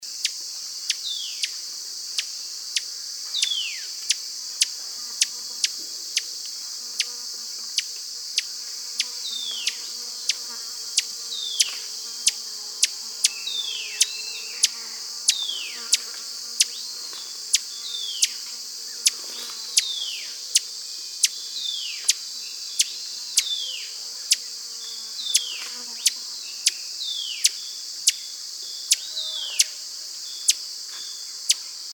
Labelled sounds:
Fork-tailed Woodnymph (Thalurania furcata)
- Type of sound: call
- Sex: female
- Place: 10km southeast of Borba, AM, Brazil
- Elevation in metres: 40
- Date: 2004-08-14 08:54
- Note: edge of terra firme forest - natural calls by perched female